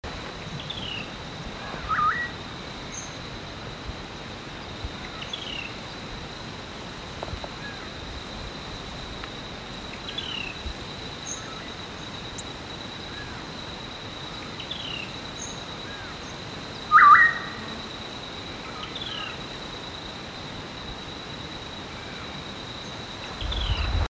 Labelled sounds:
Black-capped Tinamou (Crypturellus atrocapillus)
- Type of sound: call
- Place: Virgen del Rosario, La Paz, Bolivia
- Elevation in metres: 900
- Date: 2002-07-04 17:30